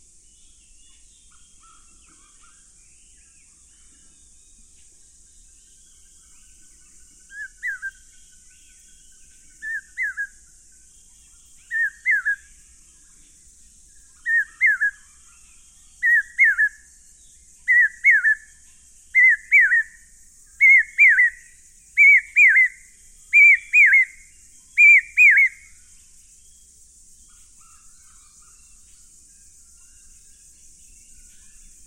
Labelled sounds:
Common Hawk-Cuckoo (Hierococcyx varius)
- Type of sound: call